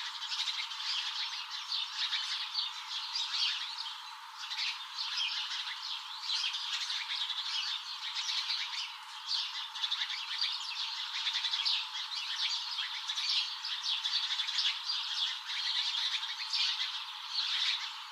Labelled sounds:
House Sparrow (Passer domesticus)
- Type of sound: call